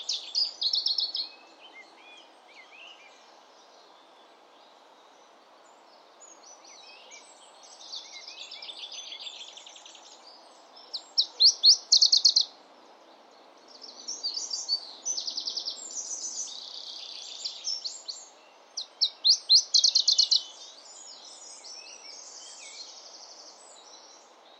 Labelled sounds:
Iberian Chiffchaff (Phylloscopus ibericus)
- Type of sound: song